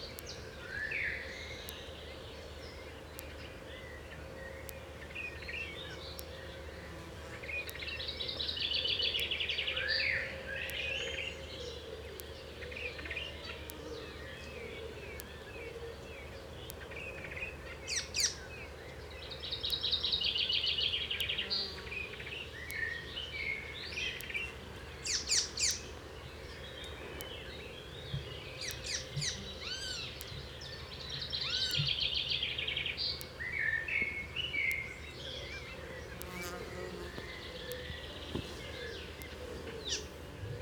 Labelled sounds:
Icterine Warbler (Hippolais icterina)
- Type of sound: song